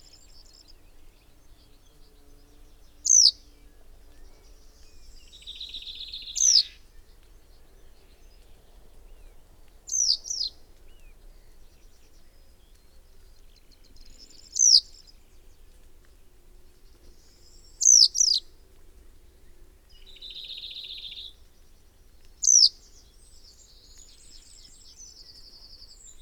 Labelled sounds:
Western Yellow Wagtail (Motacilla flava)
- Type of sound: call